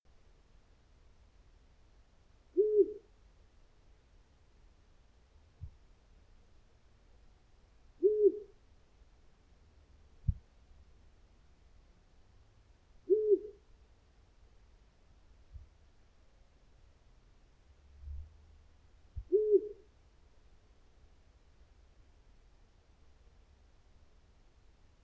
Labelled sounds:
Eurasian Eagle-Owl (Bubo bubo)
- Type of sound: song
- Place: Protected species, locality unspecified, Sweden
- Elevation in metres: 31
- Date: 2021-03-17 18:00